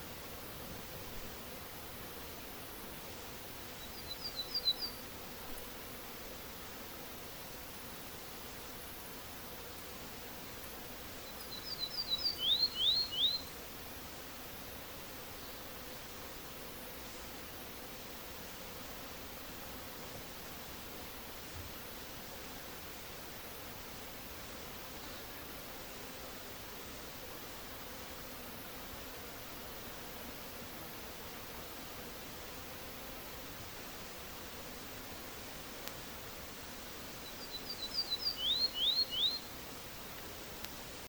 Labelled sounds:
Morelet's Seedeater (Sporophila morelleti)
- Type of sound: song